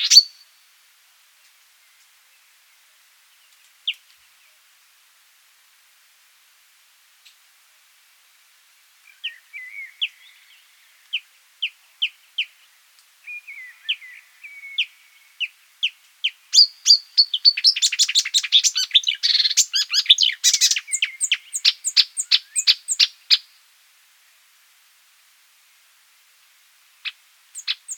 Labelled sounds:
Marsh Warbler (Acrocephalus palustris)
- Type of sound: song